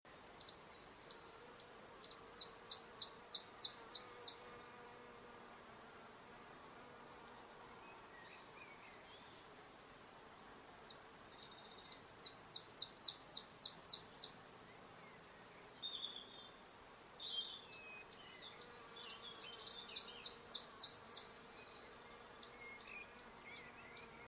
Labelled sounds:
Iberian Chiffchaff (Phylloscopus ibericus)
- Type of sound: song
- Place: Sezelhe, Montalegre, Vila Real, Portugal
- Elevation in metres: 1000
- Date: 2018-07-07 12:32